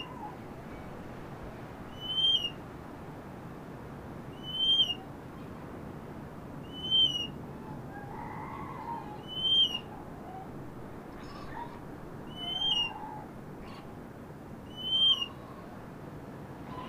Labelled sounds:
Black-bellied Storm Petrel (Fregetta tropica)
- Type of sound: song